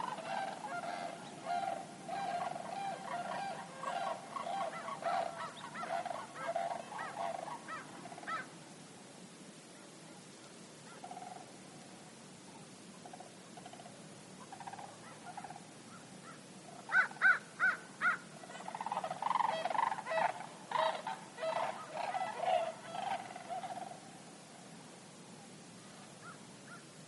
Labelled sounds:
Sandhill Crane (Antigone canadensis)
- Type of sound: call